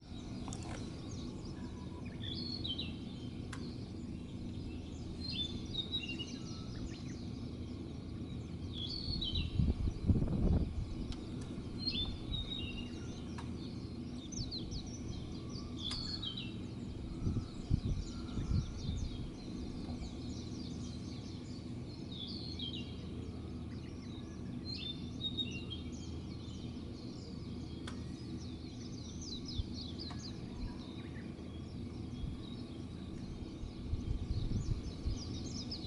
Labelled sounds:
Narcissus Flycatcher (Ficedula narcissina)
- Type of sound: call, song
- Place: Akiyoshidai Bus Stop (near Mine-shi), Yamaguchi-ken, Japan
- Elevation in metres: 200
- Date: 2018-05-08 05:00
- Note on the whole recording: Dawn chorus at a chilly, drizzly and overcast morning in early may. Recorded from the open hotelroom window. from start: Japanese Bush Warbler, Japanese White-eye (babbling) 00:10 - unknown bird quietly singing/calling (a bit like Red-flanked Bluetail) Don't know what it could be. Hope you can tell, best regards, Gerben